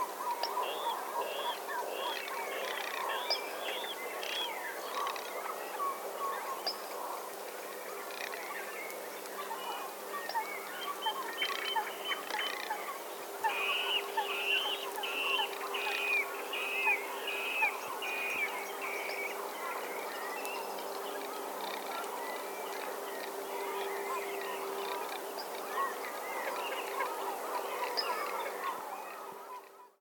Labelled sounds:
Garganey (Spatula querquedula)